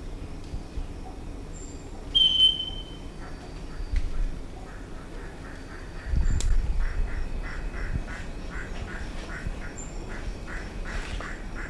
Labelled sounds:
Southern Nightingale-Wren (Microcerculus marginatus)
- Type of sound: song